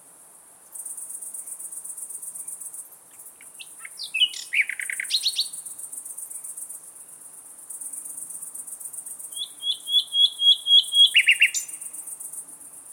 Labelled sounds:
Common Nightingale (Luscinia megarhynchos)
- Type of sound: song